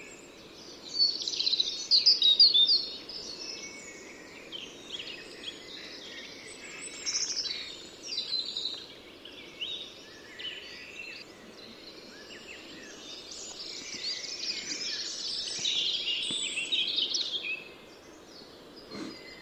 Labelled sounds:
European Robin (Erithacus rubecula)
- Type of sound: song